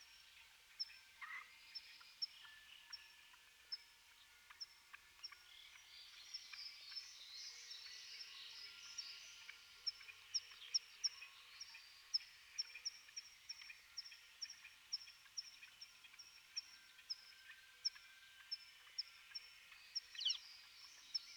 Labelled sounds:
Rock Partridge (Alectoris graeca)
- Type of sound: song